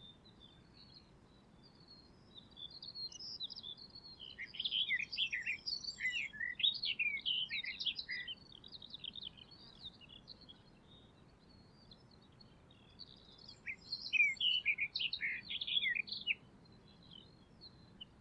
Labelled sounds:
Barred Warbler (Curruca nisoria)
- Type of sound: song